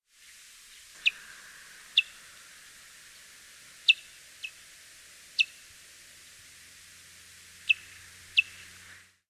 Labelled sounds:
Puna Yellow Finch (Sicalis lutea)
- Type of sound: call
- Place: Juliaca area, Puno, Peru
- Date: 2009-08-04 07:00
- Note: ID certainty 100%. (Archiv. tape 548 side A track 29 seq. A)